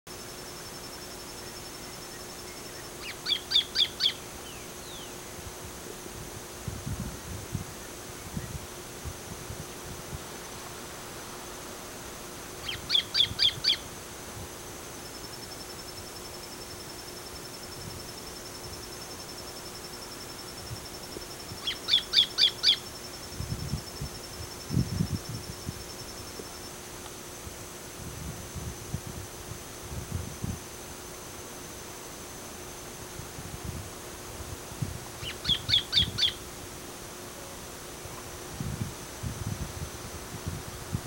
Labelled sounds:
Orange-breasted Thornbird (Phacellodomus ferrugineigula)
- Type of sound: song?
- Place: Colônia Osório - Pelotas, Rio Grande do Sul, Brazil
- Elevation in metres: 100
- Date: 2006-12-26